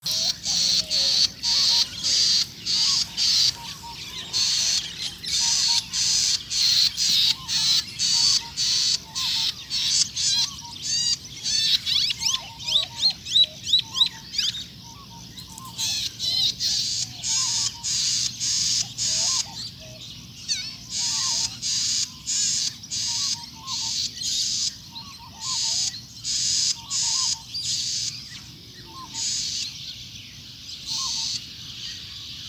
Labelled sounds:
Golden-headed Cisticola (Cisticola exilis)
- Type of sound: alarm call
- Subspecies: alexandrae
- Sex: male
- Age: adult
- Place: Muirhead, City of Darwin, Northern Territory, Australia
- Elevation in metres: 20
- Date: 2022-12-18 06:51
- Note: scolding call of adult male, presumably alarmed at something moving in the grass, but I could not see what; male had rufous crown feathers erect while calling